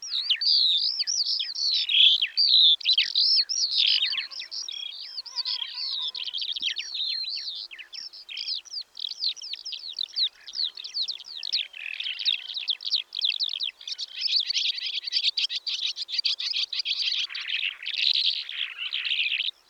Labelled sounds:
Calandra Lark (Melanocorypha calandra)